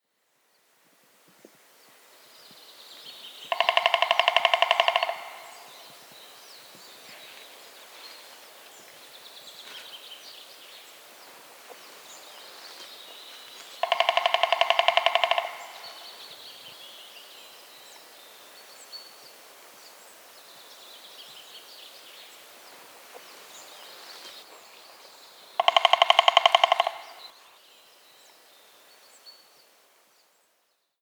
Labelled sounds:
Eurasian Three-toed Woodpecker (Picoides tridactylus)
- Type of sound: drumming
- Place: Övre Glysjön, Dalarna, Sweden
- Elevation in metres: 500
- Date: 2015-05-31 12:00